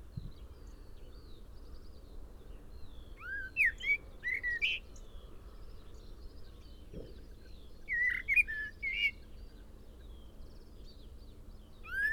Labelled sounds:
Common Blackbird (Turdus merula)
- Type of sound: song